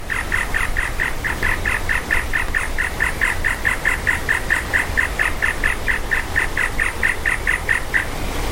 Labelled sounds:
Great Antshrike (Taraba major)
- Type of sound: call
- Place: Mata do Estado, São Vicente Férrer, Pernambuco, Brazil
- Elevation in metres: 500
- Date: 2012-02-05 12:31